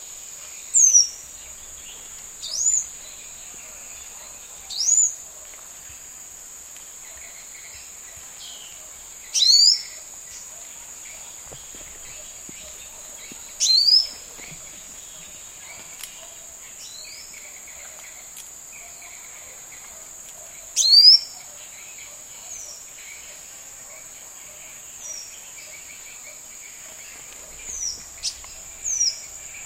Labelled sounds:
Ruby-cheeked Sunbird (Chalcoparia singalensis)
- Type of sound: call